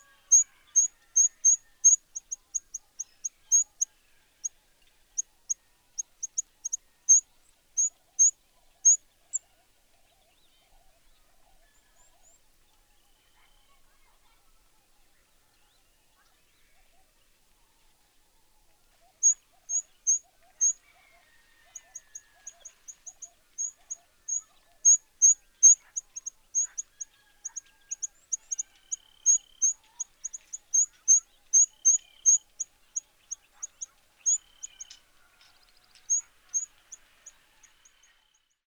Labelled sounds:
Sennar Penduline Tit (Anthoscopus punctifrons)
- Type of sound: call